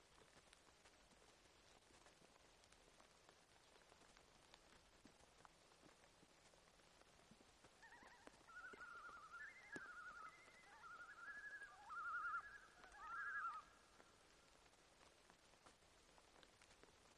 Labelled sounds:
Common Loon (Gavia immer)
- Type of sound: call